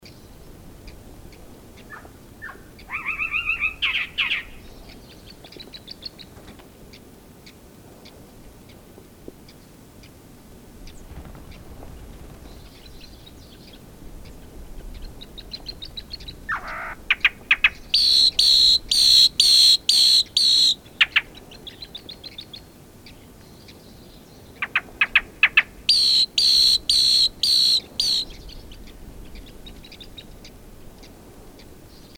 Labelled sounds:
Patagonian Mockingbird (Mimus patagonicus)
- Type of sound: song
- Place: Salta: Los Colorados (5), PN Cardones, Argentina
- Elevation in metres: 2800
- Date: 2019-11-17 06:30